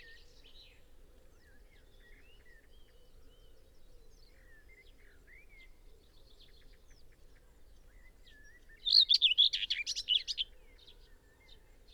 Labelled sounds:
Common Whitethroat (Curruca communis)
- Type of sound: song